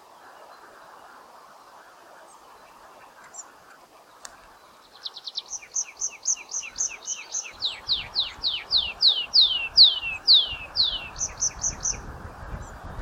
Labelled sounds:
Semicollared Flycatcher (Ficedula semitorquata)
- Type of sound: song